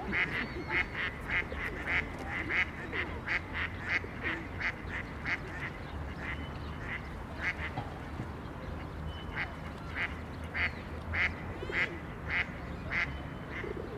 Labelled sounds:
Mallard (Anas platyrhynchos)